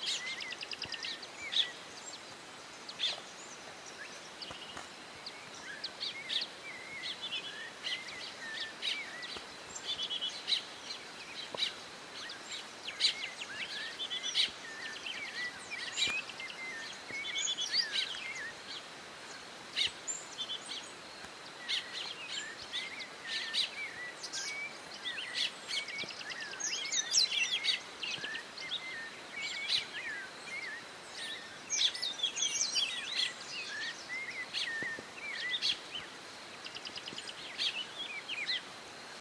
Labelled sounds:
Lemon-rumped Tanager (Ramphocelus icteronotus)
- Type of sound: song